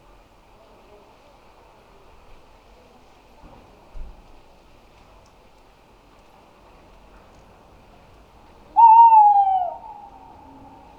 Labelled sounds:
Tawny Owl (Strix aluco)
- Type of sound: song